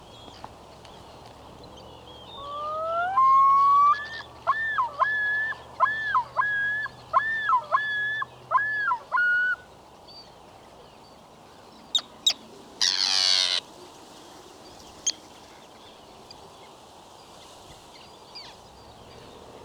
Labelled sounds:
Common Loon (Gavia immer)
- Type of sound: call, tremelo
- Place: Northeastern Region, Iceland
- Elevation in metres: 40
- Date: 2018-07-27 06:00